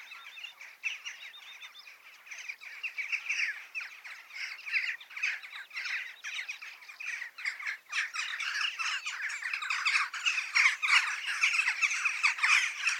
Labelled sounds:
Western Jackdaw (Coloeus monedula)
- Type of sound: flight call